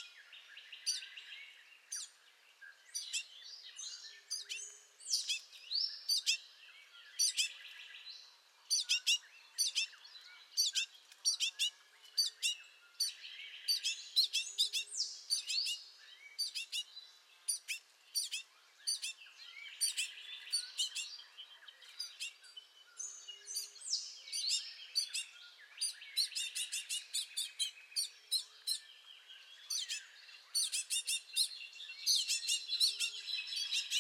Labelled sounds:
Black-headed Siskin (Spinus notatus)
- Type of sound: call